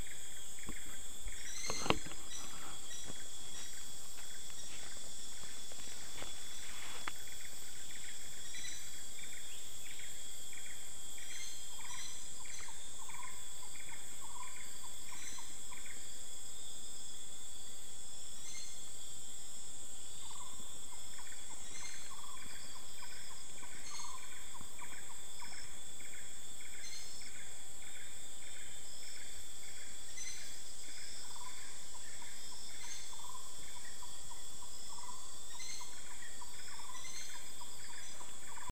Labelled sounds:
Rufous Piculet (Sasia abnormis)
- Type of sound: call
- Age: adult
- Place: Tambon Lochut, Amphoe Waeng, Chang Wat Narathiwat, Thailand
- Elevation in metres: 140
- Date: 2022-07-01 10:30